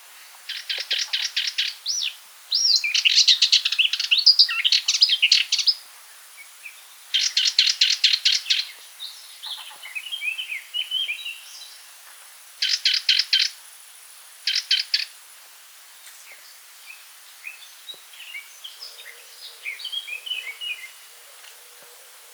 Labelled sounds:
Sardinian Warbler (Curruca melanocephala)
- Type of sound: call, song
- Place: Hyères, Var, Provence-Alpes-Côte d'Azur, France
- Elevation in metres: 0
- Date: 2017-06-18 20:00